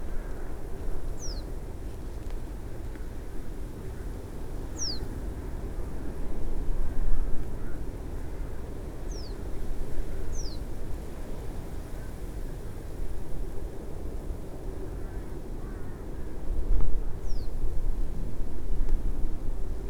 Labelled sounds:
Common Reed Bunting (Emberiza schoeniclus)
- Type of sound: call
- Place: Ryedale District (near West Lutton), North Yorkshire, England, United Kingdom
- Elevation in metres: 90
- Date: 2013-12-24 09:05
- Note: Reed bunting call ... not filtered ... parabolic ... windy